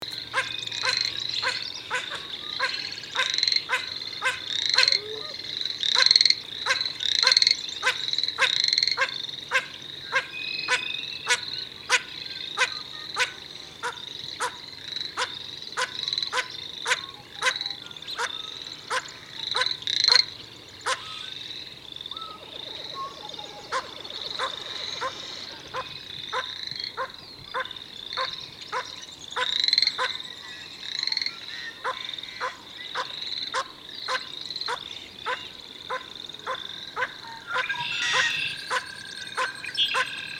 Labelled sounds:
Blue-winged Teal (Spatula discors)
- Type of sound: call
- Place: Murphy-Hanrehan Park Reserve, Dakota, Minnesota, United States
- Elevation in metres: 300
- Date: 2014-05-25 07:45
- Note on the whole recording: One of a pair calling from marsh in prairie, presumably female. Recorded with parabolic reflector and Sony PCM-M10